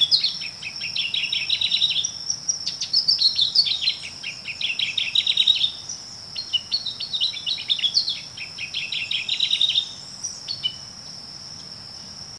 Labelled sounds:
Two-banded Warbler (Myiothlypis bivittata)
- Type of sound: duet